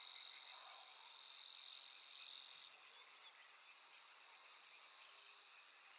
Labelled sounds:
Western Yellow Wagtail (Motacilla flava)
- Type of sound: flight call
- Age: adult
- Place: Noyelles-sur-Mer, Somme, Hauts-de-France, France
- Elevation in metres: 0
- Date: 2020-04-24 14:15